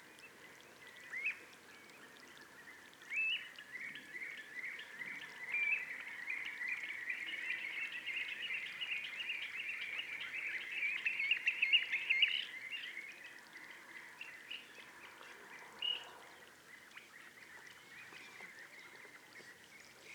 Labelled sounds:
Common Ringed Plover (Charadrius hiaticula)